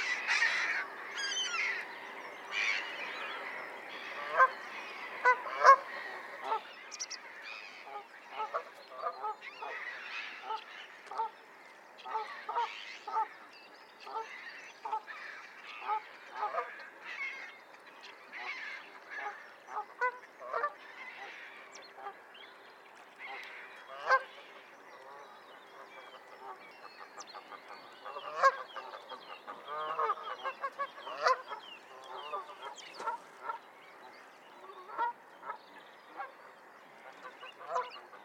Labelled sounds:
Canada Goose (Branta canadensis)
- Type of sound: call